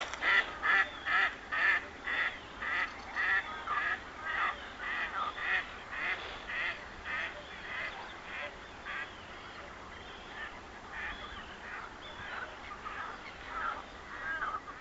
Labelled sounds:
Mallard (Anas platyrhynchos)
- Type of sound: alarm call, flight call
- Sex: female
- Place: Novocheboksarsk, gorod Novocheboksarsk, Chuvashia, Russian Federation
- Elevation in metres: 50
- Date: 2013-05-12 01:30